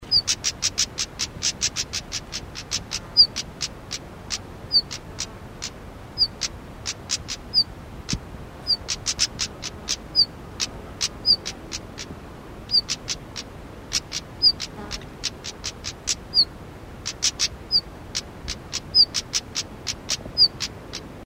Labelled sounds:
Stejneger's Stonechat (Saxicola stejnegeri)
- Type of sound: alarm call
- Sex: female, male
- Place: Yuzhno-Kurilsk, Russian Federation
- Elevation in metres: 60
- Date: 2013-07-20 14:00